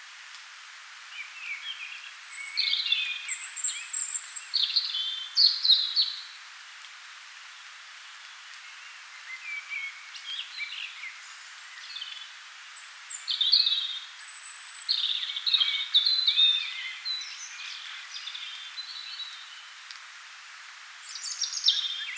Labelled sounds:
European Robin (Erithacus rubecula)
- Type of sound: song